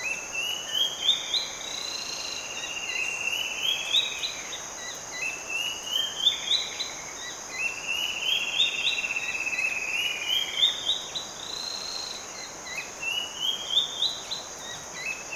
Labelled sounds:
Grey-throated Leaftosser (Sclerurus albigularis)
- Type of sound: song